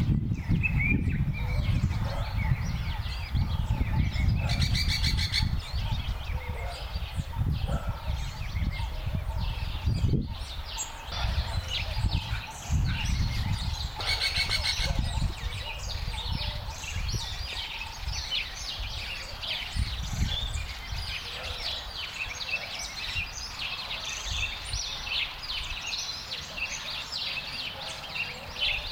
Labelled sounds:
Cardinal Woodpecker (Dendropicos fuscescens)
- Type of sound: call